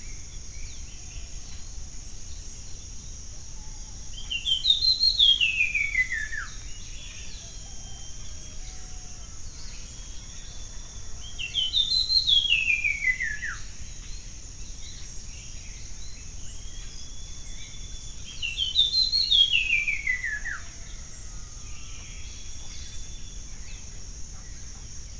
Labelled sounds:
Sumichrast's Wren (Hylorchilus sumichrasti)
- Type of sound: song